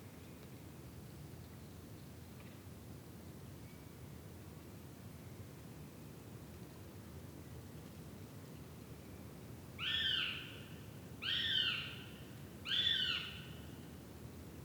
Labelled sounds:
Northern Goshawk (Accipiter gentilis)